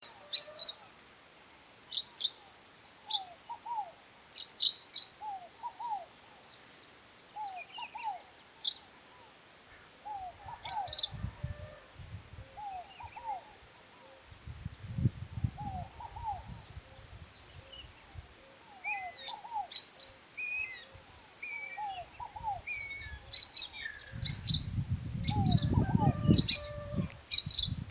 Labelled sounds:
Cobalt-rumped Parrotlet (Forpus xanthopterygius)
- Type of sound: song
- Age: adult
- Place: Taquaral de Goiás, Taquaral de Goiás, Goiás, Brazil
- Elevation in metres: 750
- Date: 2022-01-27 10:45